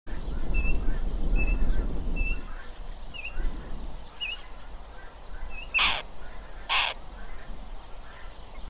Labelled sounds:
Black-winged Kite (Elanus caeruleus)
- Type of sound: call, flight call
- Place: espartinas, sevilla, andalucía, Spain
- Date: 2017-01-07